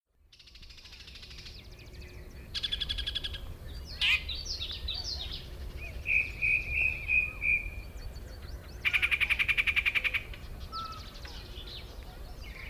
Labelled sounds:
Yellow-breasted Chat (Icteria virens)
- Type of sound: call
- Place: New Mexico (near San Antonio), Socorro County, New Mexico, United States
- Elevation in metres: 1400
- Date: 2017-05-07 08:30
- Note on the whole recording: Shrubby habitat near flooded wetlands. One or more birds vocalized regularly in concert with warblers in the same habitat